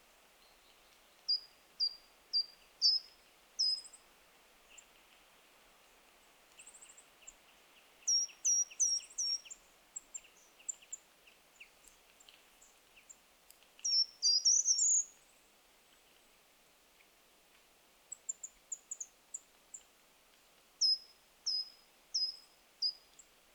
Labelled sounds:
Short-toed Treecreeper (Certhia brachydactyla)